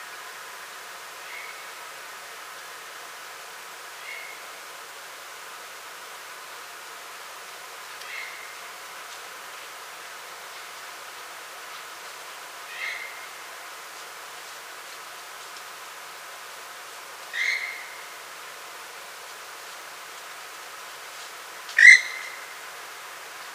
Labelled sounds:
Western Swamphen (Porphyrio porphyrio)
- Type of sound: nocturnal flight call
- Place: Montpellier, Hérault, Occitanie, France
- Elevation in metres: 40
- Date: 2023-04-17 02:17